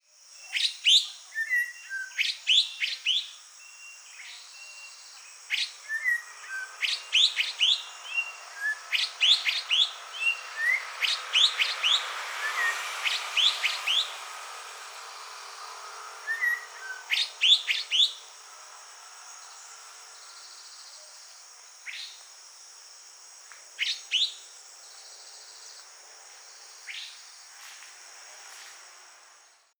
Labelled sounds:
Philippine Fairy-bluebird (Irena cyanogastra)
- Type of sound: subsong
- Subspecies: cyanogastra
- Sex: male
- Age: adult
- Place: Real, Quezon, Calabarzon, Philippines
- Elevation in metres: 650
- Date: 2023-07-01 07:30